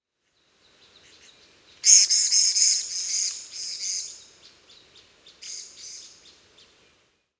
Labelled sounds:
Purple-crowned Lorikeet (Parvipsitta porphyrocephala)
- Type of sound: flight call
- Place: Tomingley Rd, Dryandra Woodland, Western Australia, Australia
- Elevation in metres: 340
- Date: 2017-07-25 08:00